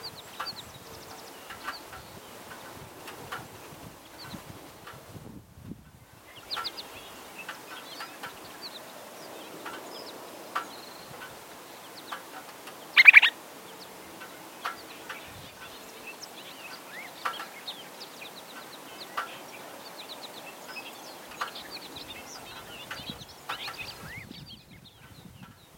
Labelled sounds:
Upland Sandpiper (Bartramia longicauda)
- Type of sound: call